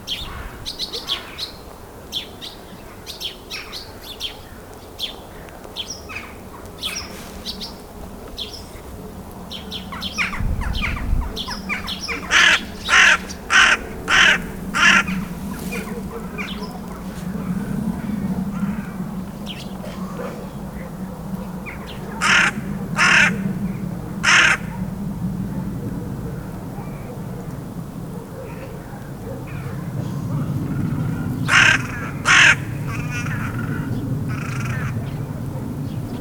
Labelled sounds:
Hooded Crow (Corvus cornix)
- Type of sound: song